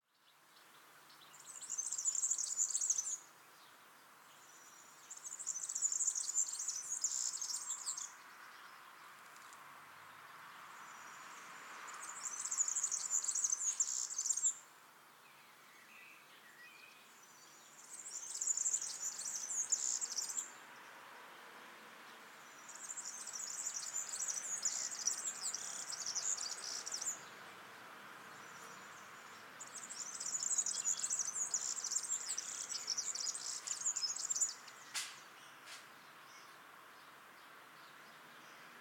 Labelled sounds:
European Serin (Serinus serinus)
- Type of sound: song
- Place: Gmina Głogów (near Głogów), Powiat głogowski, Dolnośląskie, Poland
- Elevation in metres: 90
- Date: 2023-06-25 11:00